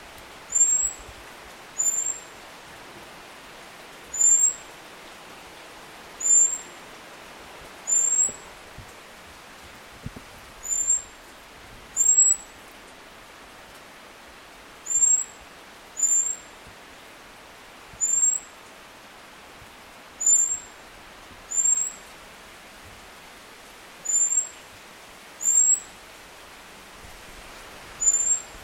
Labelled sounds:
Wrenthrush (Zeledonia coronata)
- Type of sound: call